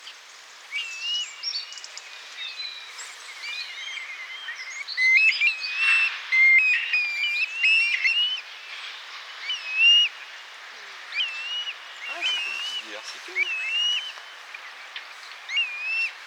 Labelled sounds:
Grey Plover (Pluvialis squatarola)
- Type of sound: flight call
- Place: Lège-Cap-Ferret, Gironde, Nouvelle-Aquitaine, France
- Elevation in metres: 10
- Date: 2019-10-22 09:00